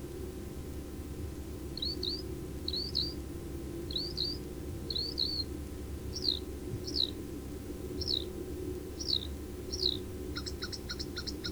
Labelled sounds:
Marsh Warbler (Acrocephalus palustris)